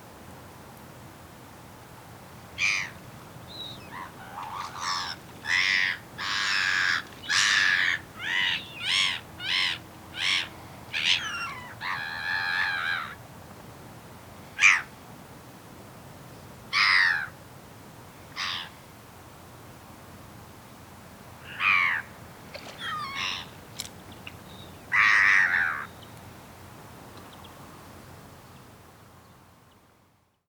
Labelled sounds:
Black-headed Gull (Chroicocephalus ridibundus)
- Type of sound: call